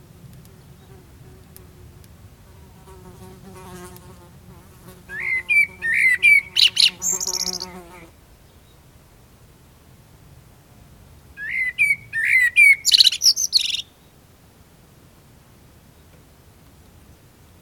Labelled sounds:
Common Blackbird (Turdus merula)
- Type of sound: song